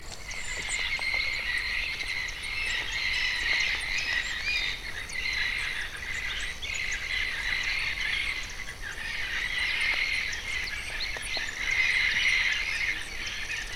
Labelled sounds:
Fiery-shouldered Parakeet (Pyrrhura egregia)
- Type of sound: flight call
- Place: Upper escalera, Bolivar, Venezuela
- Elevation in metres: 1000
- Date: 2002-07-27 07:00
- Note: ID certainty 100%. (Archiv. tape 154 side A track 15 seq. A)